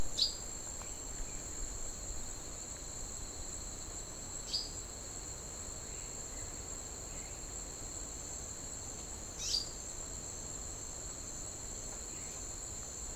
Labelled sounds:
Tagula Honeyeater (Microptilotis vicina)
- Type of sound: song
- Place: Tagula Island., Milne Bay Province, Papua New Guinea
- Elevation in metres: 300
- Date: 2017-05-06 14:00